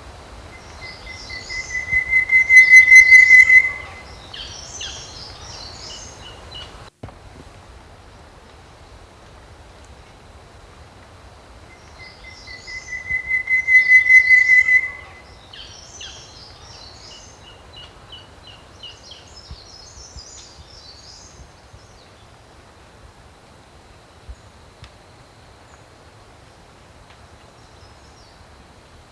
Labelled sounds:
Black Pitohui (Melanorectes nigrescens)
- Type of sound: song